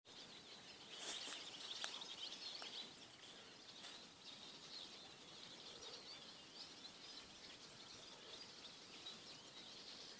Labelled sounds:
Eurasian Siskin (Spinus spinus)
- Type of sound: call, song
- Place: Baf, Baf, Cyprus
- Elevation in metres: 220
- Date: 2015-03-24 09:00